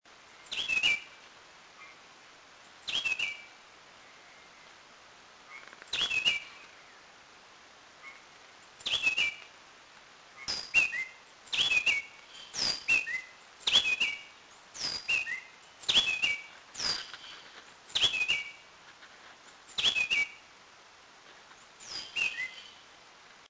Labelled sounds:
Grey-breasted Wood Wren (Henicorhina leucophrys)
- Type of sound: song
- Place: Bosque Berlín, Bagua Grande, Utcubamba, Amazonas Region, Peru
- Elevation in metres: 2300
- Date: 2008-05-06 07:00
- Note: grabado en un parche de bosque montano, dos individuos a un metro del suelo